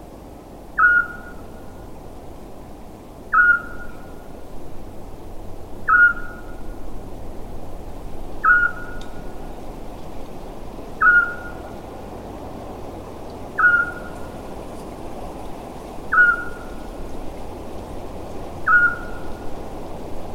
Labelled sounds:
Eurasian Scops Owl (Otus scops)
- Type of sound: song